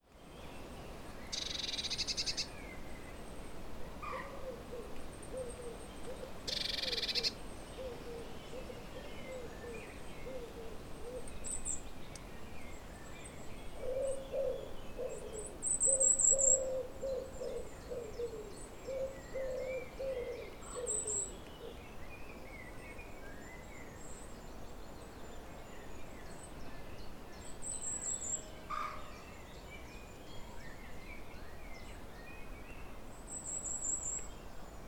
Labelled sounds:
Goldcrest (Regulus regulus)
- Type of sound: call
- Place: Ireland, Ards and North Down, Northern Ireland, United Kingdom
- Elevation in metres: 70
- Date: 2020-05-16 08:00
- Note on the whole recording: A lucky encounter with a Goldcrest that was in the vicinity of my hidden recorder. The clip opens with two 'revving' bursts from a Blue tit. After a series of Goldcrest calls, the clip ends with drumming from a Great Spotted Woodpecker at 1:28 and 1:38. IMPORTANT INFORMATION: On the xeno-canto sonogram that appears as a sample of the recording, the species whose sonogram appears is Blue Tit, not Goldcrest! You can, however, see the full sonogram by going to the menu to the lower right of the sonogram display and looking for ACTIONS. At ACTIONS, select 'Download full-length sonogram'. Incidentally, it is always worth doing this for every recording - then you can follow the sound 'visually'